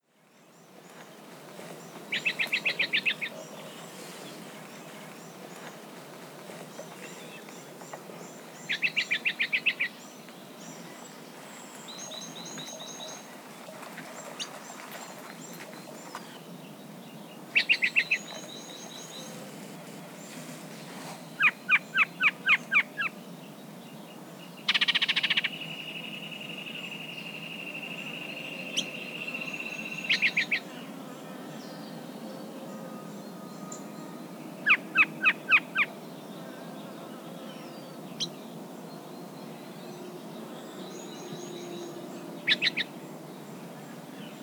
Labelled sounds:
Yellow-breasted Chat (Icteria virens)
- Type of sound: call, song
- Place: Santa Barbara, California, Inspiration Point Trail, United States
- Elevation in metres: 300
- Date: 2018-04-23 8:05